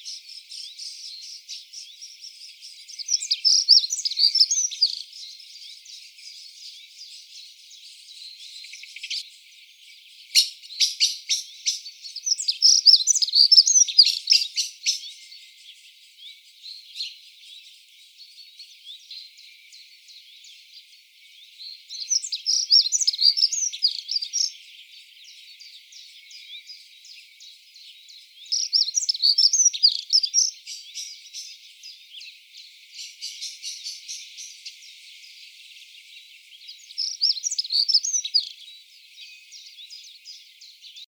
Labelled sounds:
Dunnock (Prunella modularis)
- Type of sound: song